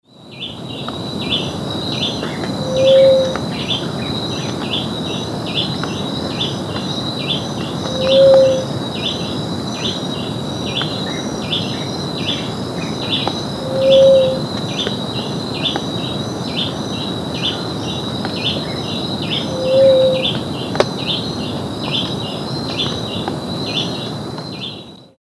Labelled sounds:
Grey-fronted Dove (Leptotila rufaxilla)
- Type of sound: song
- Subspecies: dubusi
- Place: Morona-Santiago: e-slope Cord. de Cutucú: Unnsuants, Ecuador
- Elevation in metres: 520
- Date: 2002-02-02 6:15